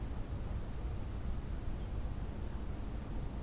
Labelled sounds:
Ortolan Bunting (Emberiza hortulana)
- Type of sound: nocturnal flight call
- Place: Fléron, Liège, Wallonie, Belgium
- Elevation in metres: 200
- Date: 2022-08-11 03:27